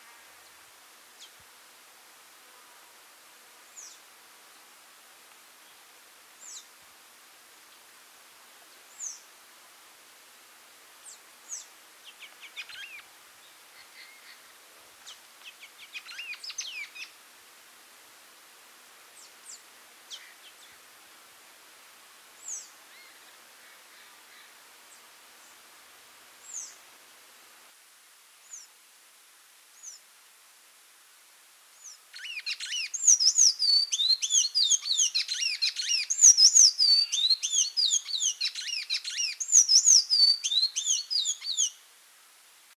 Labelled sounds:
Sayaca Tanager (Thraupis sayaca)